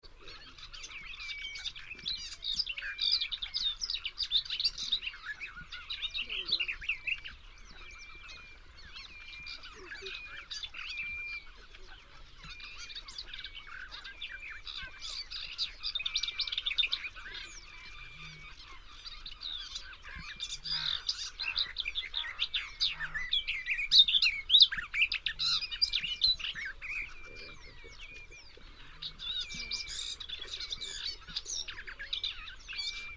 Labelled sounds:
Garden Warbler (Sylvia borin)
- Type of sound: song
- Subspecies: woodwardi
- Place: Kunashaksky District, Chelyabinskaya oblast, Russian Federation
- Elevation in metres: 180
- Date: 2007-06-07 06:00
- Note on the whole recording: Forest steppe, close to a large, shallow lake full of birds